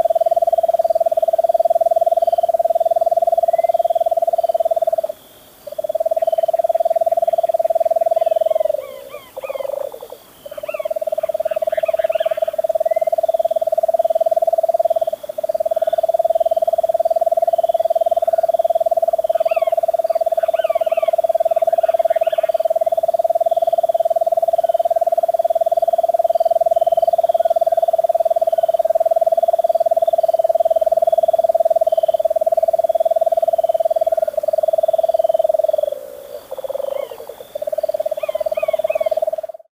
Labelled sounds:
Lesser Nighthawk (Chordeiles acutipennis)
- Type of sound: song